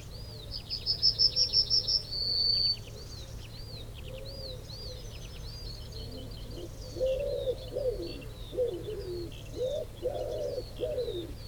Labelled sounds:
Common Wood Pigeon (Columba palumbus)